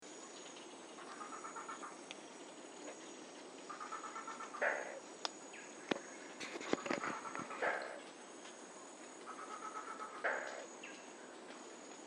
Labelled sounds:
Red-legged Crake (Rallina fasciata)
- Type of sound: call, mating call?, song
- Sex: female, male
- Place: Central Catchment Nature Reserve, Singapore
- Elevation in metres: 60
- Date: 2017-04-24 18:56
- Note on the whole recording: 2 birds calling to each other about 6m apart either side of the boardwalk at the edge of the lake. The first bird heard is making the standard 'gogogogok' call. The second bird responds with a low-pitched unbird-like call similar to a sharp exhalation of breath which I have not heard before. This call and response continues for about 3 minutes before the second bird stops calling. The first bird continues with the 'gogogogok' before a short period of silence then makes a strong growling 'girrrrrr' call at 3:23 which is immediately followed by the second bird making the same call but louder and at a higher pitch. After that calling stopped. The birds were gradually moving towards each other but I was unable to observe if they met up as it was too dark. Perhaps this is a male-female encounter? (There are some sharp changes in volume in the recording as I turned the microphone through 180-degrees to focus on each bird in turn)